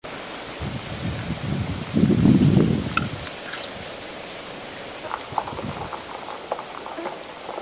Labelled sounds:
Purple-crowned Fairywren (Malurus coronatus)
- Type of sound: call
- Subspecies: coronatus
- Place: Gregory, Victoria - Daly Shire, Northern Territory, Australia
- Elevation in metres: 50
- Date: 2015-06-21 07:30